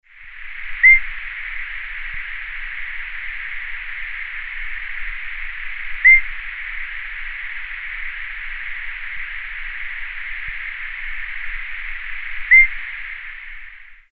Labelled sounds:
White Monjita (Xolmis irupero)
- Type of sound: song
- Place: Serrania de Caracoles, Maldonado, Uruguay
- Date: 2003-08-20